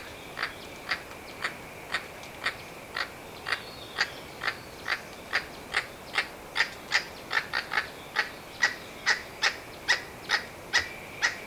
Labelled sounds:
White-throated Toucanet (Aulacorhynchus albivitta)